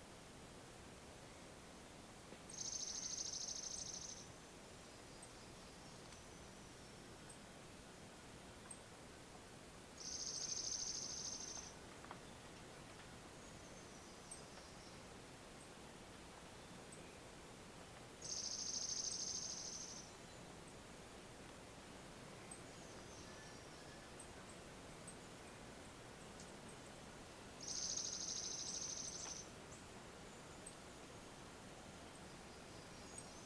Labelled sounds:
White-sided Flowerpiercer (Diglossa albilatera)
- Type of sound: song